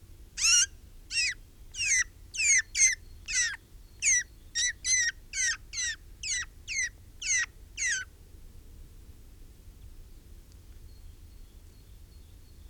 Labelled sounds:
Spotted Nutcracker (Nucifraga caryocatactes)
- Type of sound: song